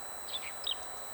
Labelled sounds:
Eurasian Skylark (Alauda arvensis)
- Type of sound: call, flight call
- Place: Hov, Uppsala, Uppsala län, Sweden
- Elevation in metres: 30
- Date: 2019-09-26 11:00